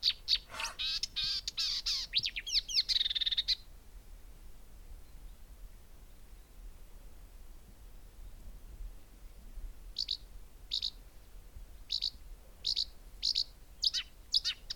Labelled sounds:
Marsh Warbler (Acrocephalus palustris)
- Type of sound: song